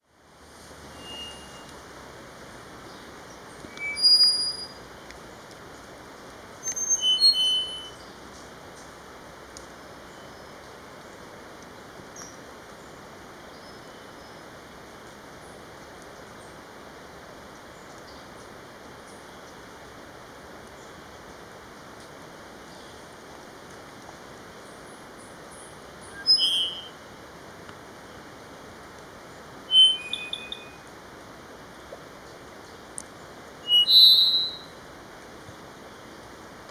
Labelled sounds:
Black-faced Solitaire (Myadestes melanops)
- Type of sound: song
- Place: Savegre Mountain Lodge, Savegre Valley, San José, Costa Rica
- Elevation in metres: 2500
- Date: 2018-11-05 05:38